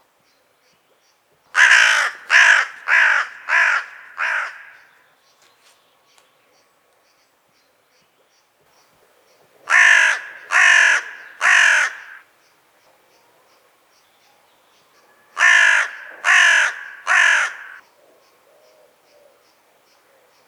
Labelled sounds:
Carrion Crow (Corvus corone)
- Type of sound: call
- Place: Hyères, Var, Provence-Alpes-Côte d'Azur, France
- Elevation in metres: 70
- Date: 2017-06-20 07:00